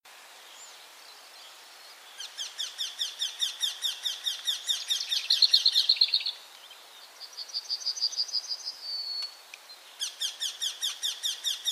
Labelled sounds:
Eurasian Wryneck (Jynx torquilla)
- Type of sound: song
- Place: Gmina Kock (near Poizdów), Lubartów County, Lublin Voivodeship, Poland
- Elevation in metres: 130
- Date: 2014-04-21 08:00